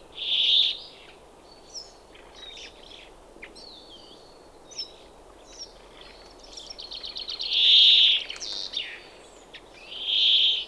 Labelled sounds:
Brambling (Fringilla montifringilla)
- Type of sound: song